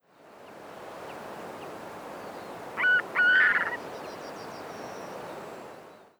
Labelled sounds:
Red-throated Loon (Gavia stellata)
- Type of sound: flight call
- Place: Kalana, Hiiumaa vald, Hiiu maakond, Estonia
- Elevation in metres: 0
- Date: 2020-05-07 07:00
- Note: A migrant on a headland